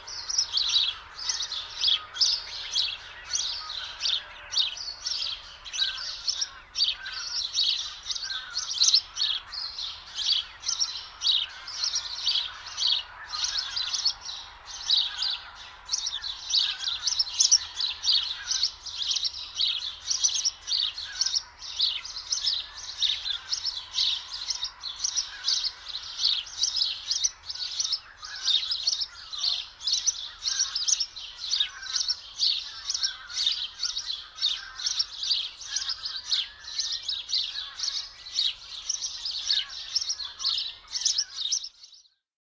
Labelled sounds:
House Sparrow (Passer domesticus)